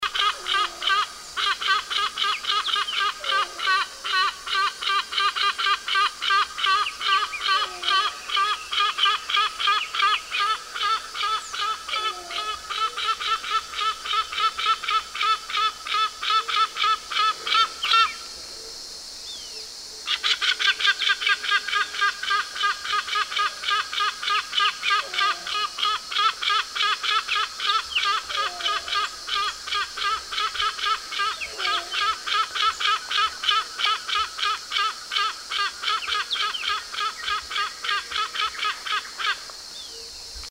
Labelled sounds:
Black-casqued Hornbill (Ceratogymna atrata)
- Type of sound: song
- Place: Campo Ma'an Reserve, Cameroon
- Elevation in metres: 100
- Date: 2012-03-26
- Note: Sitting in a lone tree in cleared forest calling like this for some time, I didn't get all of song as the cut would have been way to long to load